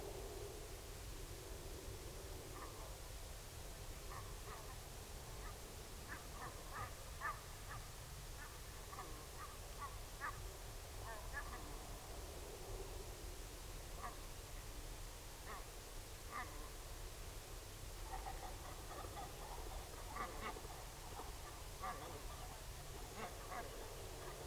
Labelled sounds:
Barnacle Goose (Branta leucopsis)
- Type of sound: nocturnal flight call
- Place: Tjele, Viborg Municipality, Central Denmark Region, Denmark
- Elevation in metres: 10
- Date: 2022-10-19 02:00